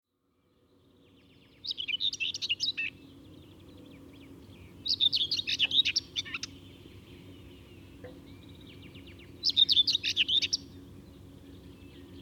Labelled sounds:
Common Whitethroat (Curruca communis)
- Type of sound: song
- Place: Vehmaa, Vakka-Suomi, Finland
- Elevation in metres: 30
- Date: 2007-06-26 06:00